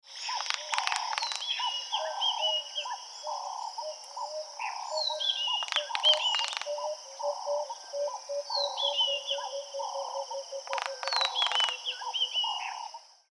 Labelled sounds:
Flappet Lark (Mirafra rufocinnamomea)
- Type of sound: display flight
- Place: North Swaka Forest Reserve, Mkushi, Central Province, Zambia
- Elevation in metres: 1200
- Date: 2020-05-27